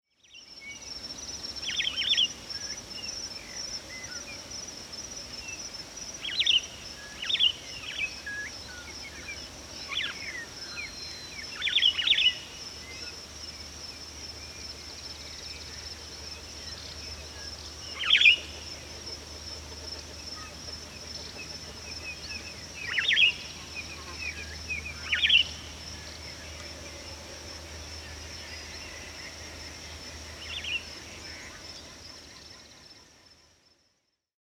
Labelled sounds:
Cape Starling (Lamprotornis nitens)
- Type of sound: flight call
- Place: Manyeleti Game Reserve, South Africa
- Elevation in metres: 360
- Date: 2023-08-30 07:30